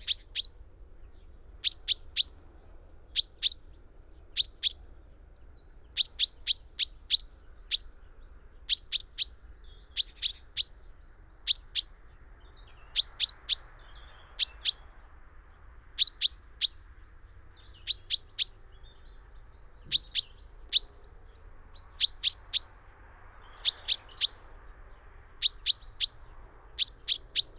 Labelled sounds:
Common Chaffinch (Fringilla coelebs)
- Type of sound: call